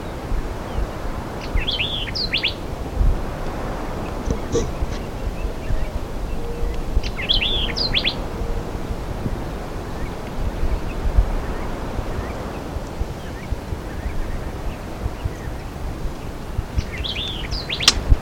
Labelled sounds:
White-eyed Vireo (Vireo griseus)
- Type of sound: song